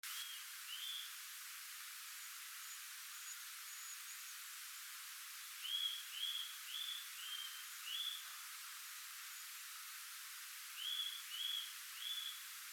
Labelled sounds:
Eurasian Nuthatch (Sitta europaea)
- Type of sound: song
- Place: Siebentischwald, Augsburg, Bavarian Swabia, Bavaria -rewe.tassi 1, Germany
- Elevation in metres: 500
- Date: 2017-03-11 08:30